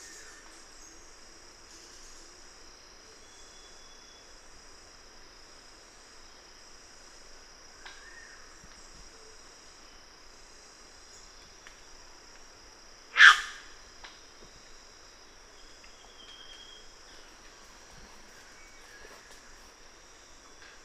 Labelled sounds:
Trumpet Manucode (Phonygammus keraudrenii)
- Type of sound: call